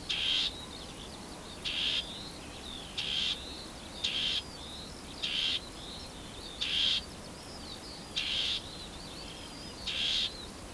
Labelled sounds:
Common Whitethroat (Curruca communis)
- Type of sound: alarm call